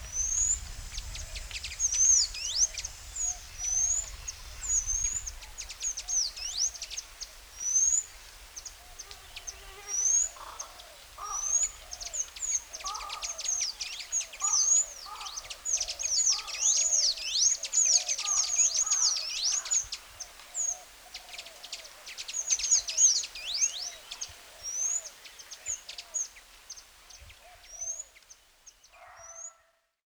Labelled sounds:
Small Minivet (Pericrocotus cinnamomeus)
- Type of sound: song